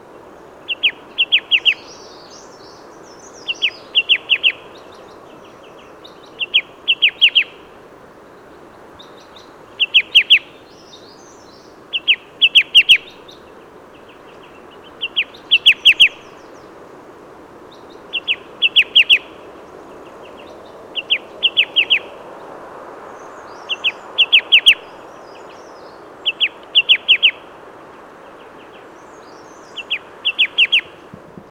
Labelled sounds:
Dalat Shrike-babbler (Pteruthius annamensis)
- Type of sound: song